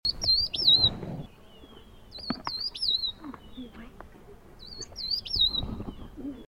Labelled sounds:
Bar-throated Minla (Actinodura strigula)
- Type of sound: song
- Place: Tungnath, India
- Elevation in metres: 3680
- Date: 2016-04-09 08:30